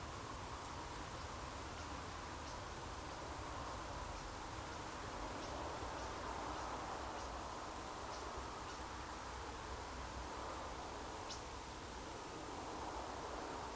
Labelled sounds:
Common Starling (Sturnus vulgaris)
- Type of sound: alarm call, nocturnal flight call
- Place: Plévin, Côtes-d'Armor, Bretagne, France
- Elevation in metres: 190
- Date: 2020-10-15 02:00
- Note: sturnus vulgaris ?